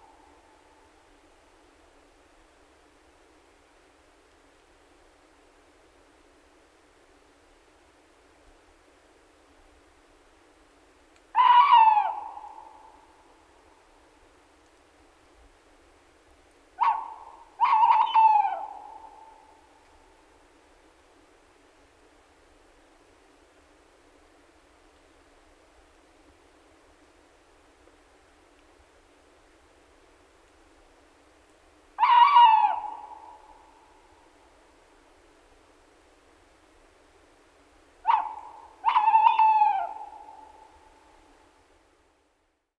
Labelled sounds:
Tawny Owl (Strix aluco)
- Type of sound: song